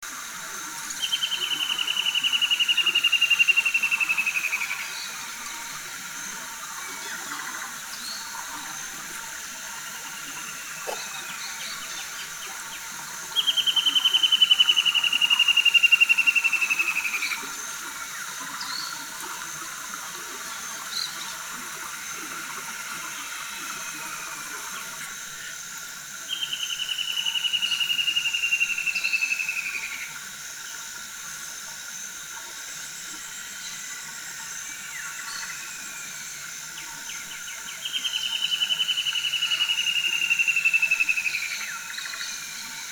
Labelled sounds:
White-browed Antbird (Myrmoborus leucophrys)
- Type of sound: song
- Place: Purus River, Boca do Acre, State of Amazonas, Brazil
- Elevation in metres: 150
- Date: 2016-05-20 16:30
- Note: FCF01721 - Fonoteca Casa da Floresta